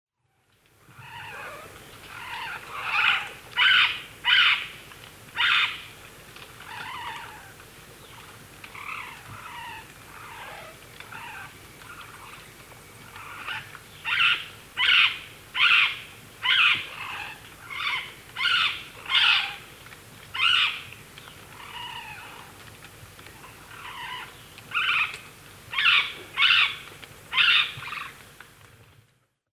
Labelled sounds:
White-capped Parrot (Pionus seniloides)
- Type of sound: call
- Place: Loja: Cajanuma, Ecuador
- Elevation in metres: 2750
- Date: 1996-12-30 08:10
- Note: Moore et al. 2013: Bird Sounds of Ecuador DVD Perched pair